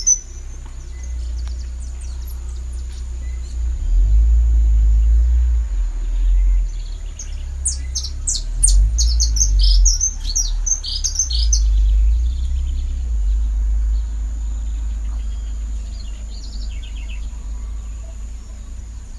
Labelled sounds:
Saffron Finch (Sicalis flaveola)
- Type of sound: song